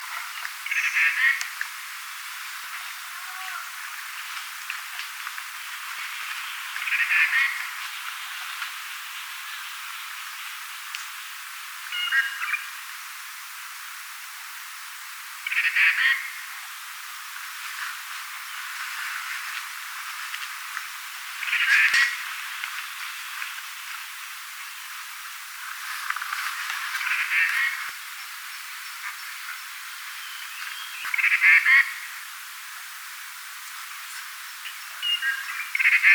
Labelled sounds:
Grey Treepie (Dendrocitta formosae)
- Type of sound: call, song
- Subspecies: insulae
- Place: Hainan Sheng, China
- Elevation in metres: 500
- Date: 2018-12-02 08:00